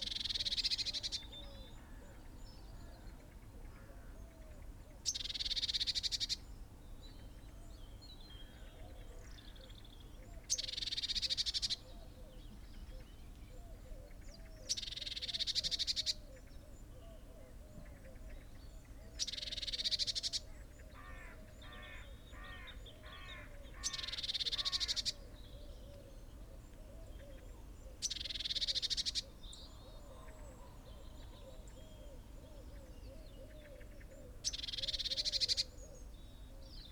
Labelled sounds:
Eurasian Blue Tit (Cyanistes caeruleus)